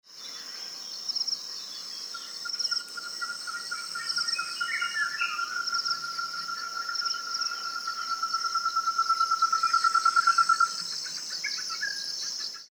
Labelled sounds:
Yellow-throated Tinkerbird (Pogoniulus subsulphureus)
- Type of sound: song
- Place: Sempaya, Semuliki National Park, Bundibugyo, Western Region, Uganda
- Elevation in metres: 700
- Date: 2015-03-07 06:18